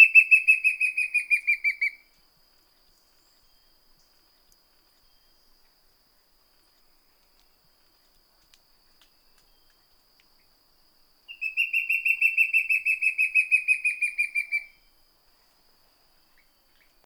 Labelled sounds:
Western Fire-eye (Pyriglena maura)
- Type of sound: song